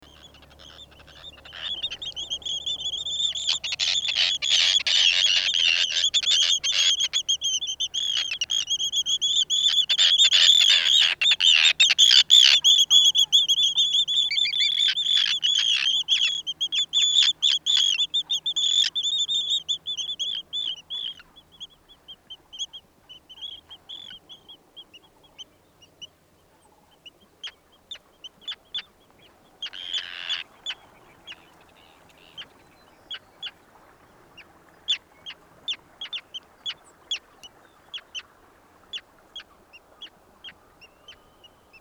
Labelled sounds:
Arctic Tern (Sterna paradisaea)
- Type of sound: call
- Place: Safety Sound, Nome Census Area, Alaska, United States
- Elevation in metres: 0
- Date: 2013-05-25 08:00